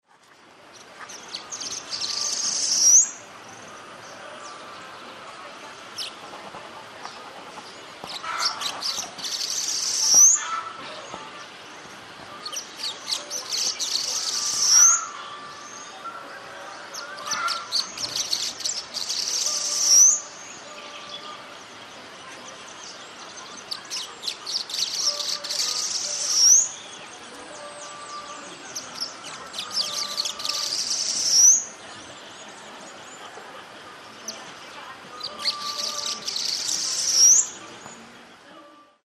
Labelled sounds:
Blue-and-white Swallow (Pygochelidon cyanoleuca)
- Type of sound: song
- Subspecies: cyanoleuca
- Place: 28 de mayo, Yacuambi, Zamora-Chinchipe, Ecuador
- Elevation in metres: 1100
- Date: 2015-05-22 07:00